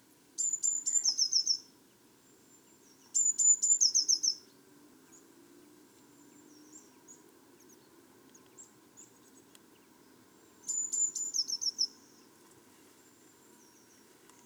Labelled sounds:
Eurasian Blue Tit (Cyanistes caeruleus)
- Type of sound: song
- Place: Arrondissement de Bastia (near San-Martino-di-Lota), Haute-Corse, Corsica, France
- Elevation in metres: 240
- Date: 2024-04-07 08:00